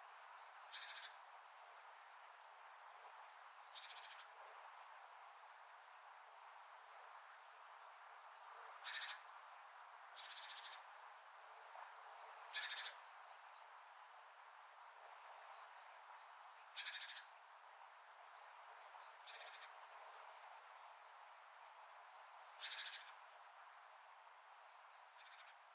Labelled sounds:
Great Tit (Parus major)
- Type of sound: call